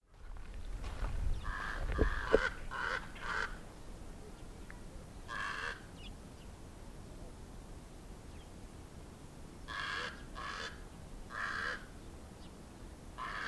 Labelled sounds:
Brown-necked Raven (Corvus ruficollis)
- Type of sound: alarm call, call
- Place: near Al Dhaid, UAE, United Arab Emirates
- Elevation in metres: 220
- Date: 2015-03-15 11:30
- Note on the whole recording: 2 birds, mobbing a Steppe Eagle furiously as latter perched on large pylon. Ravens perched alongside the eagle and called, as well as making short flights. Low call of the eagle is just audible several times from 0:14